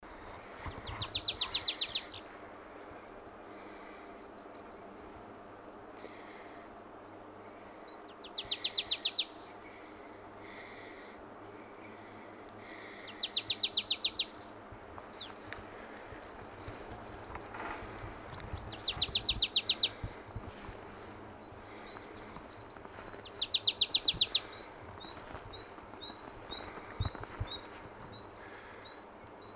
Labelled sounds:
Marsh Tit (Poecile palustris)
- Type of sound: song
- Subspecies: palustris
- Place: Ötz, Stubaier Alpen, Tirol, Austria
- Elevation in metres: 825
- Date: 2011-02-23 11:36
- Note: Erroniously posted as Poecile montanus at first, fixed now; bird seen